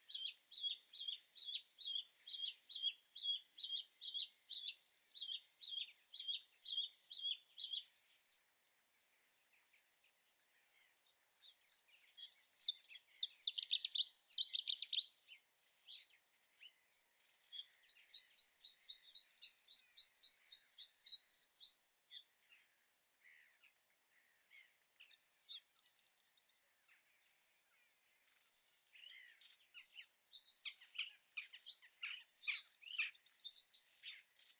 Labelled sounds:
Bluethroat (Luscinia svecica)
- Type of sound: song